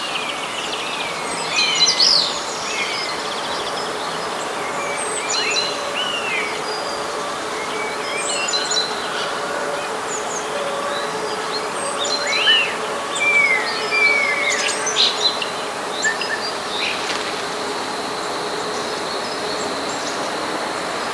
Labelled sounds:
Common Starling (Sturnus vulgaris)
- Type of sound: call
- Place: Berlin, Berlin, Germany
- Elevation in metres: 40
- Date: 2018-02-01 16:08
- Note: A group of about 10 starlings. Probably imitating female goshawk wailing calls